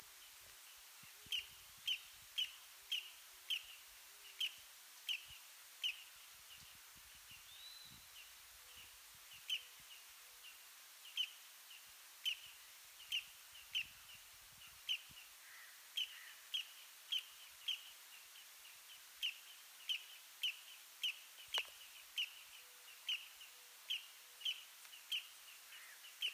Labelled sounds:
Broad-billed Tody (Todus subulatus)
- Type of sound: call
- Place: El Aceitellar, Pedernales, Dominican Republic
- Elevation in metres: 950
- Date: 2016-03-22 09:00